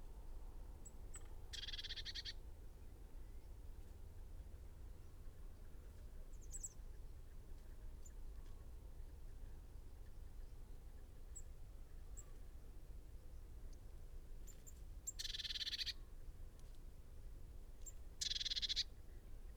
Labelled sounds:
Great Tit (Parus major)
- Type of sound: call